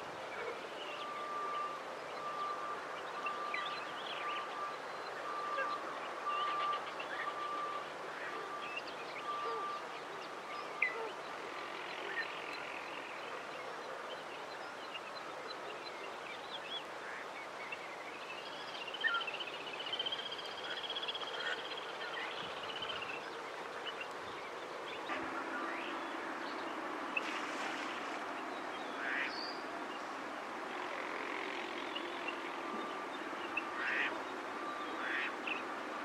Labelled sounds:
Maccoa Duck (Oxyura maccoa)